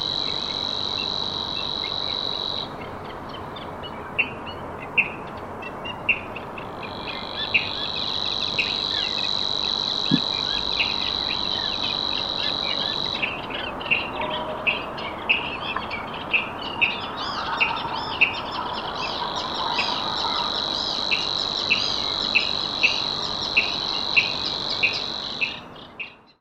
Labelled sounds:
Savi's Warbler (Locustella luscinioides)
- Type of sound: song